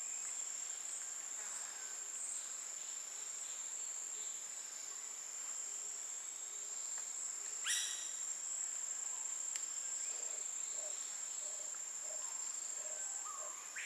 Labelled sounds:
Guianan Red Cotinga (Phoenicircus carnifex)
- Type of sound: call